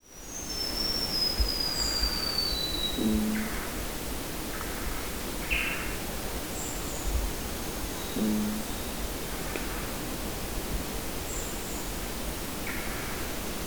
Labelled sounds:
Red-ruffed Fruitcrow (Pyroderus scutatus)
- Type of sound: call
- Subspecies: scutatus
- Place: Pico das Cabras, Morungaba/Campinas, São Paulo, Brazil
- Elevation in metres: 1000
- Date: 2020-07-24 08:30